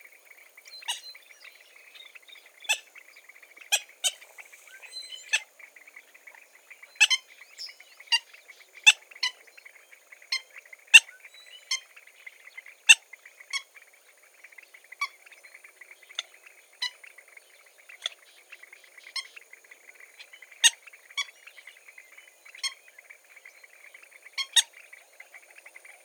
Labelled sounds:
Common Gallinule (Gallinula galeata)
- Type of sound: alarm call, call
- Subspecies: cachinnans
- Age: adult
- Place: Privanzas Los Mochis Ahome, Sinaloa, Mexico
- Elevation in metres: 10
- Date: 2020-06-07 08:00